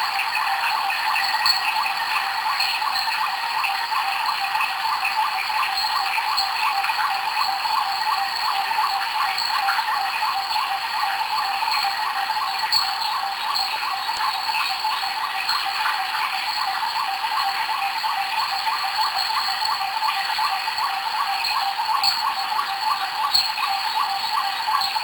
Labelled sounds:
Spot-winged Wood Quail (Odontophorus capueira)